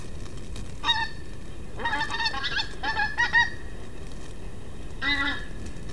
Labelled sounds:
Pink-footed Goose (Anser brachyrhynchus)
- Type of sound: flight call, nocturnal flight call
- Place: Great Britain (near Hunmanby), North Yorkshire, England, United Kingdom
- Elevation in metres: 60
- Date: 2020-01-15 23:21